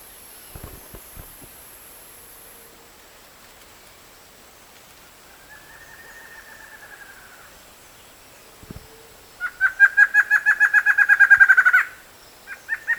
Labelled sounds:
Chestnut-backed Antshrike (Thamnophilus palliatus)
- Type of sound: song